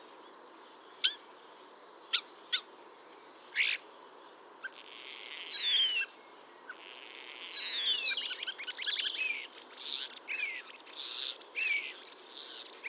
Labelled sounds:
Common Starling (Sturnus vulgaris)
- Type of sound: song